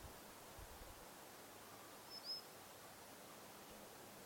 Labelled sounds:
Common Sandpiper (Actitis hypoleucos)
- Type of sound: flight call, nocturnal flight call
- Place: Bidasoaldea (near Hondarribia), Gipuzkoa, Euskadi, Spain
- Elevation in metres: 10
- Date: 2021-04-28 23:30